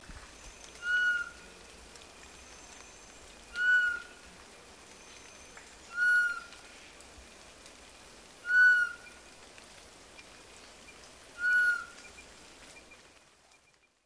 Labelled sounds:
White-tailed Alethe (Alethe diademata)
- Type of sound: song
- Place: Parc National d'Azagny, Ivory Coast
- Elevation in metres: 10
- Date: 2017-05-02 11:00
- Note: 1 note version